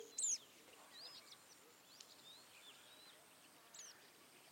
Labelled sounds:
Red-throated Pipit (Anthus cervinus)
- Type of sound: flight call
- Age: adult
- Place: Popharan, Thane, Maharashtra, India
- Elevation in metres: 0
- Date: 2020-03-18 08:30
- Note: Adult Red-throated Pipit feeding with Citrine Wagtail at edge dry wet small pond